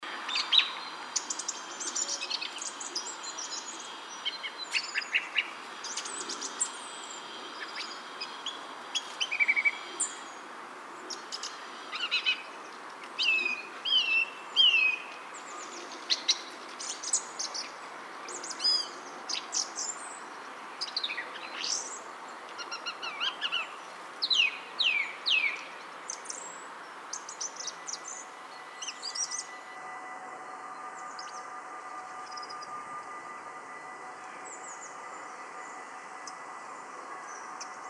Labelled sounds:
Song Thrush (Turdus philomelos)
- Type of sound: song
- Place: Castricum, Castricum, Noord-Holland, Netherlands
- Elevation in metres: 0
- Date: 2018-12-20 10:37